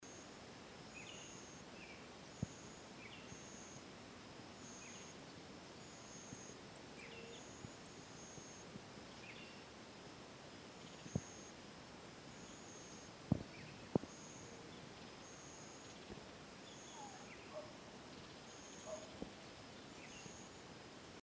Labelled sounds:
Baltimore Oriole (Icterus galbula)
- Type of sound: call, song
- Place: Alto Barrantes, San Ramón, Provincia de Alajuela, Costa Rica
- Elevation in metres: 1200
- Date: 2020-03-19 16:30